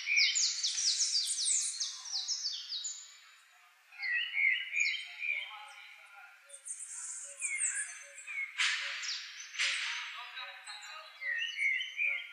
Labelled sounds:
Pale-breasted Thrush (Turdus leucomelas)